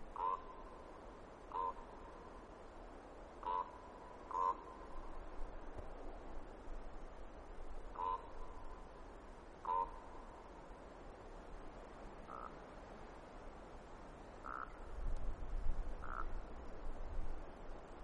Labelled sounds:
Northern Raven (Corvus corax)
- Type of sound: call